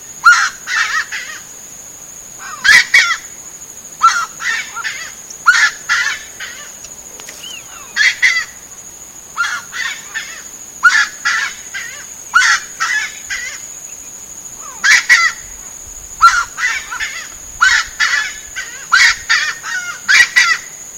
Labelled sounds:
Giant Wood Rail (Aramides ypecaha)
- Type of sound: song